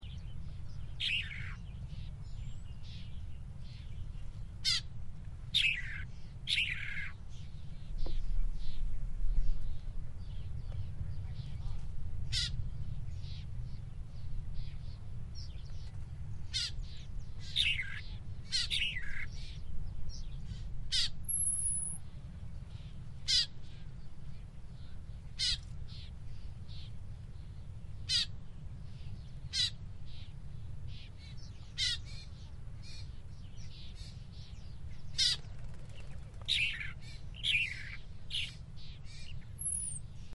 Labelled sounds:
Espanola Cactus Finch (Geospiza conirostris)
- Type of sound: song
- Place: Isla Española, Galapagos, Ecuador
- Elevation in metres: 10
- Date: 2011-04-09 09:31
- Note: The more churring vocalization, with the occasional 'tseer' at the end. Photographs available